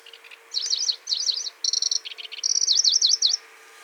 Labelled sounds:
Pallas's Grasshopper Warbler (Helopsaltes certhiola)
- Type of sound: song
- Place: Slyudyansky District, Irkutskaya oblast', Russian Federation
- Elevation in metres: 460
- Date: 2019-06-19 06:00